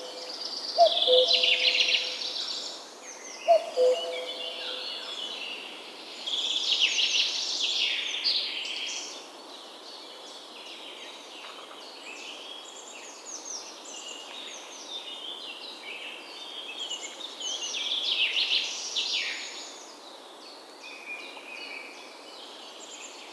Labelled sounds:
Common Cuckoo (Cuculus canorus)
- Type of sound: song